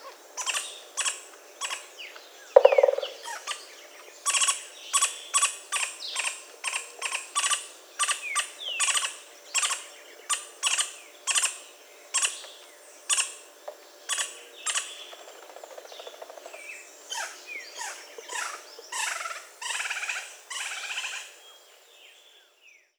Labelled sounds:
Guayaquil Woodpecker (Campephilus gayaquilensis)
- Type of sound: call, drumming
- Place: Ayampe river valley, Ecuador
- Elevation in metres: 80
- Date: 2023-01-28 09:30